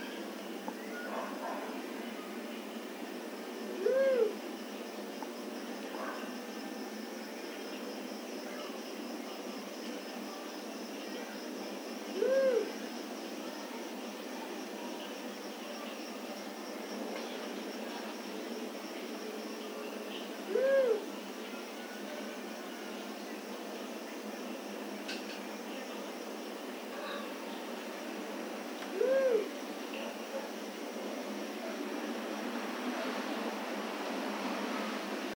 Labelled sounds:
Striped Owl (Asio clamator)
- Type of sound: song